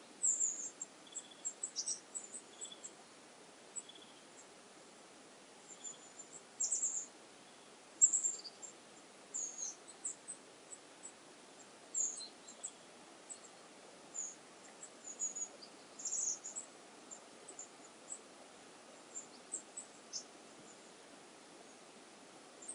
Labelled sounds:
European Crested Tit (Lophophanes cristatus)
- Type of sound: call